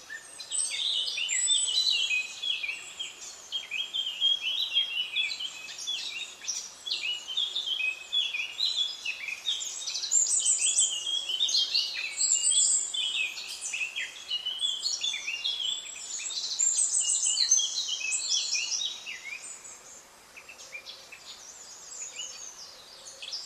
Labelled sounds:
Eurasian Blackcap (Sylvia atricapilla)
- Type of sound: song